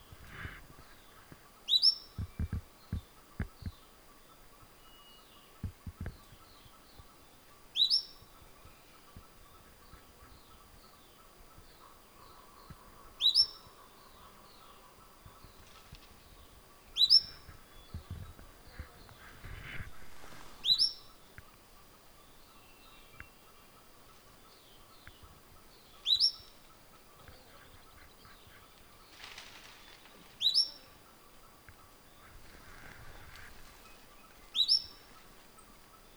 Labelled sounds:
Cordilleran Flycatcher (Empidonax occidentalis)
- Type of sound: song